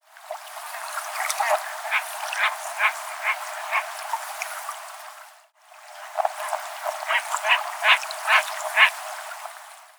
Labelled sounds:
Great Crested Grebe (Podiceps cristatus)
- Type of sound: call
- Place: Speicherkoog-Kronenloch, Meldorf, Dithmarschen, Schleswig-Holstein, Germany
- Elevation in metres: 0
- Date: 2013-10-04 18:17